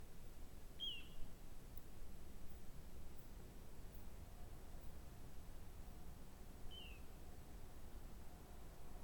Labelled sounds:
Little Ringed Plover (Charadrius dubius)
- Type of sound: call, flight call, nocturnal flight call
- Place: Stiens, Leeuwarden, Friesland, Netherlands
- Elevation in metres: 0
- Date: 2021-07-24 3:13
- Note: nocmig recording, zoom H5, unedited